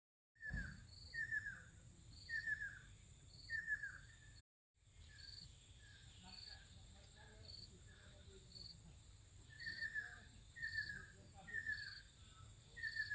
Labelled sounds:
Ruddy Kingfisher (Halcyon coromanda)
- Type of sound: song
- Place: Teluk Meranti, Pelalawan Regency, Riau, Indonesia
- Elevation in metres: 10
- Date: 2022-01-04 16:30
- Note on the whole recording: Two birds calling, don't know if iit is duet call